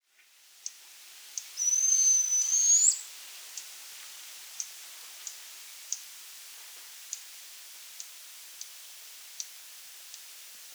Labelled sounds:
Northern Hawk-Owl (Surnia ulula)
- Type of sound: call, duet
- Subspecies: caparoch
- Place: Trapper Creek, Matanuska-Susitna, Alaska, United States
- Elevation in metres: 440
- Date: 2023-08-03 18:00